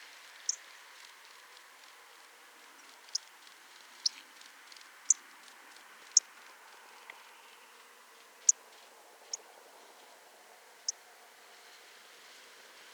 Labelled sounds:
Yellowhammer (Emberiza citrinella)
- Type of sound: flight call
- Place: Freneuse, Yvelines, Île-de-France, France
- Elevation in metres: 10
- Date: 2018-11-24 16:00